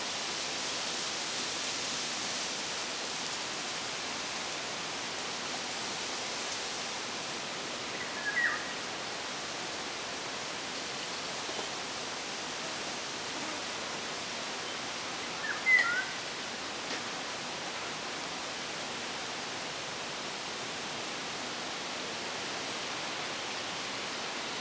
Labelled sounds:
Eurasian Golden Oriole (Oriolus oriolus)
- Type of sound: song